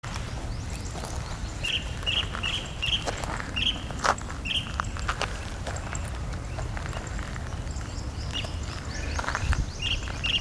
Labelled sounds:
Blue-tailed Bee-eater (Merops philippinus)
- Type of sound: call
- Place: tx. Ninh Hòa, Khánh Hòa, Vietnam
- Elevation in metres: 10
- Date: 2016-01-08 09:00